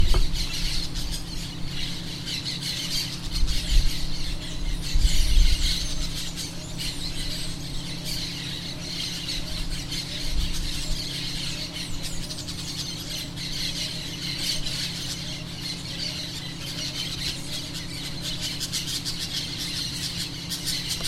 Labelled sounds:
Orange-chinned Parakeet (Brotogeris jugularis)
- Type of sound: call
- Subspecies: jugularis
- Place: Fonseca, Fonseca, La Guajira, Colombia
- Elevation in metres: 190
- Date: 2016-06-28 05:30
- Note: A flock of about 30 individuals on a fruiting tree near the hotel. Recording distance was 5 meters. Some flight displays and antogonistic interactions were evident